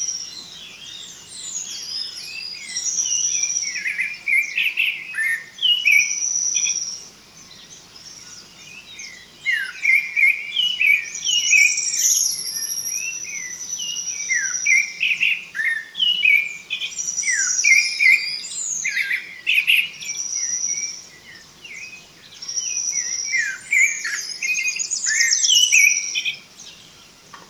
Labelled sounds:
Rufous-bellied Thrush (Turdus rufiventris)
- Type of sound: song